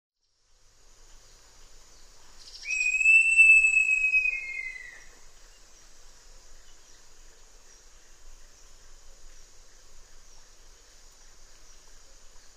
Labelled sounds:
Long-tailed Hawk (Urotriorchis macrourus)
- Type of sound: call
- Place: Semuliki National Park, Bundibugyo, Western Region, Uganda
- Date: 2022-06-21 17:00
- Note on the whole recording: Calls of at least two birds